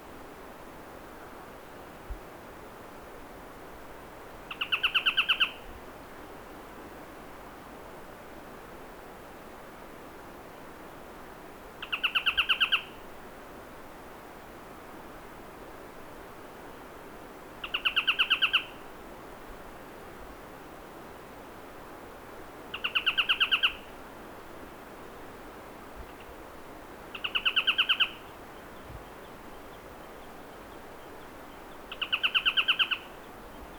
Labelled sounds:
Ochre-flanked Tapaculo (Eugralla paradoxa)
- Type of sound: song